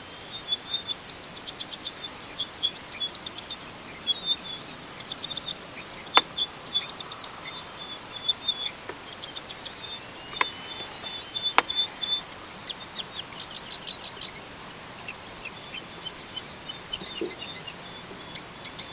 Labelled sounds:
Melodious Lark (Mirafra cheniana)
- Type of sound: song